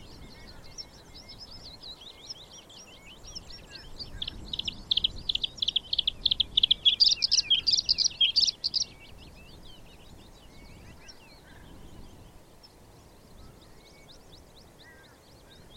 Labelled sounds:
Bluethroat (Luscinia svecica)
- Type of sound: song